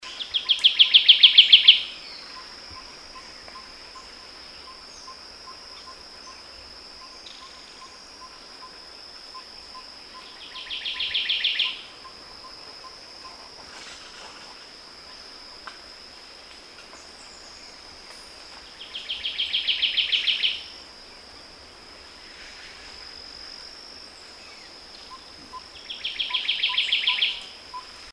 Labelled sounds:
Evergreen Forest Warbler (Bradypterus lopezi)
- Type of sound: song
- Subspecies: camerunensis
- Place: Mount Cameroon, Cameroon
- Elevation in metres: 1500
- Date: 2012-03-27
- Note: lopezi group consisting of lopezi, camerunensis, barakae, and manengubae were considered separate from the mariae group consisting of mariae, usambarae, ufipae, granti, and boultoni. After playback of XC99093 bird crossed over to the near edge of the clearing and I hiked back to the trail from where I recorded it again. Still stayed in heavy fern cover